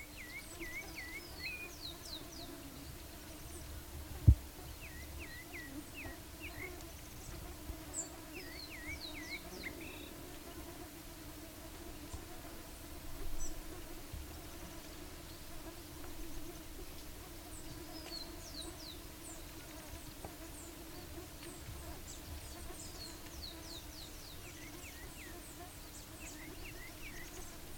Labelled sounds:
Campina Thrush (Turdus arthuri)